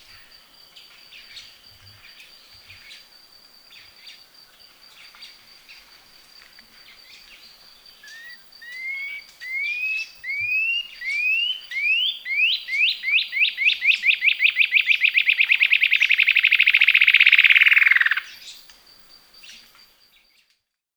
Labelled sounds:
Cinereous Antshrike (Thamnomanes caesius)
- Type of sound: song